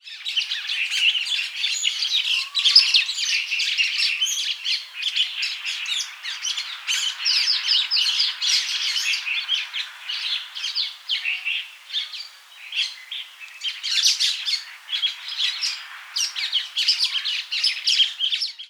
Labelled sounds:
Black Bulbul (Hypsipetes leucocephalus)
- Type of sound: call
- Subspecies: leucocephalus
- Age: adult
- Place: Shunde, Foshan, China
- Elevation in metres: 0
- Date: 2019-12-21 10:00